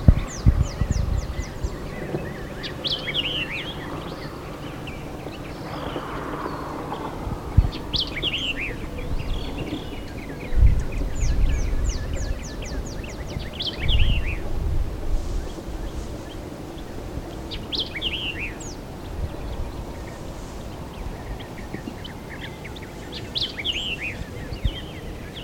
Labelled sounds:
White-eyed Vireo (Vireo griseus)
- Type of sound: song